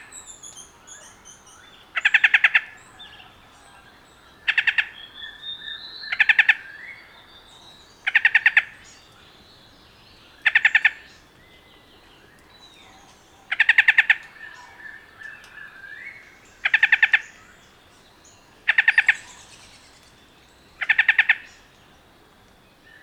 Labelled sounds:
Henna-hooded Foliage-gleaner (Clibanornis erythrocephalus)
- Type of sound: song